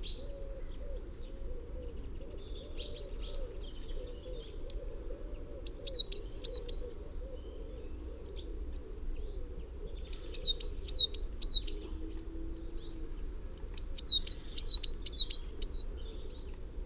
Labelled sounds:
Coal Tit (Periparus ater)